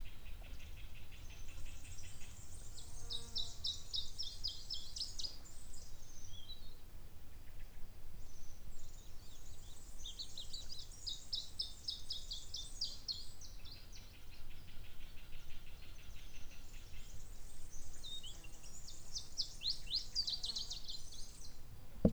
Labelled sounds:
Iberian Chiffchaff (Phylloscopus ibericus)
- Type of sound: call, song
- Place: Várzea de Rio de Moinhos, Portugal
- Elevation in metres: 10
- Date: 2024-02-20 11:47